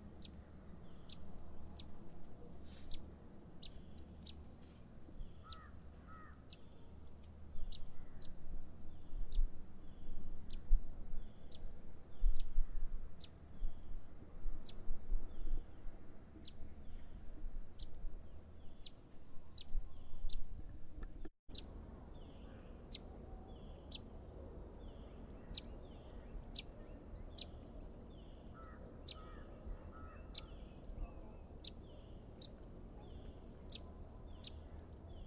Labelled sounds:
Tickell's Leaf Warbler (Phylloscopus affinis)
- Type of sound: call